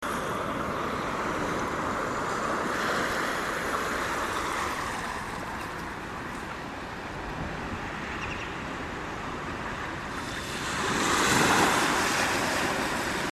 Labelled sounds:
Ruddy Turnstone (Arenaria interpres)
- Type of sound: flight call
- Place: Praia Norte, Viana do Castelo, Portugal
- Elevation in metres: 0
- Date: 2018-07-28 15:59